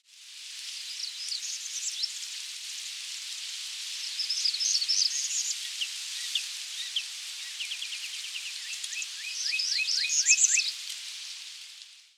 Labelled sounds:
Northern Parula (Setophaga americana)
- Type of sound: song
- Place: Loxahatchee NWR, Palm Beach County, Florida, United States
- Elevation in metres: 10
- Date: 2016-04-26 16:10